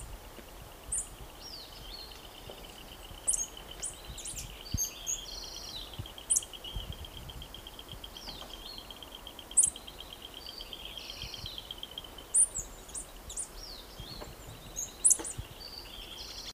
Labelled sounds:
Scarlet-bellied Mountain Tanager (Anisognathus igniventris)
- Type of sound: call